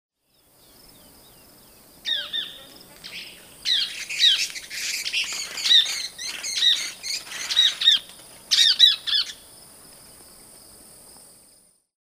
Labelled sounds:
Cassin's Kingbird (Tyrannus vociferans)
- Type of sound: flight call
- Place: Box Canyon, Pima County, Arizona, United States
- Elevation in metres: 1500
- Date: 2019-07-24 08:19
- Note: three interacted